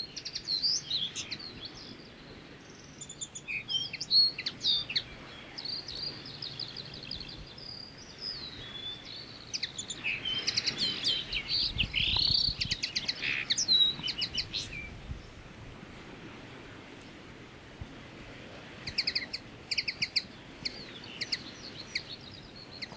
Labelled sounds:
Common Linnet (Linaria cannabina)
- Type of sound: song